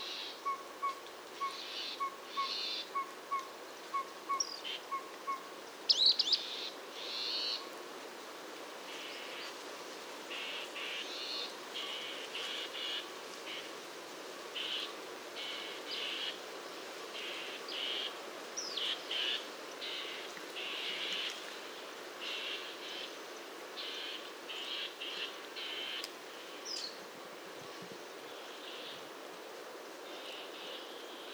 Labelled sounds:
Mountain Pygmy Owl (Glaucidium gnoma)
- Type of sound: call